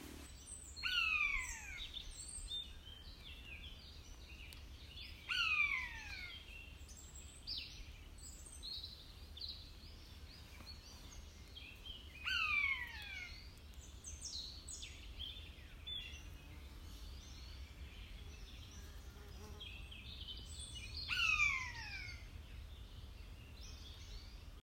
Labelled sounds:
Common Buzzard (Buteo buteo)
- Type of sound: alarm call
- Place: Terceira Island, Açores, Portugal
- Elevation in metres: 110
- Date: 2019-07-06 09:00